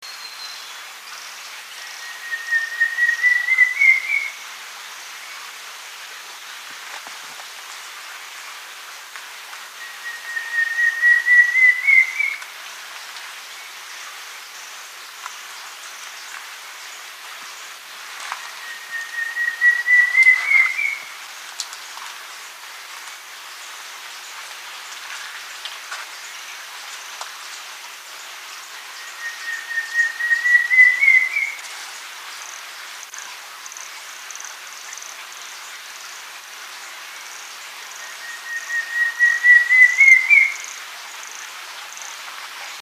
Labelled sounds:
Speckle-breasted Antpitta (Cryptopezus nattereri)
- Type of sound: song
- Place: Fazenda Cerro das Flores, Bocaiúva do Sul, PR, Brazil
- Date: 2009-08-26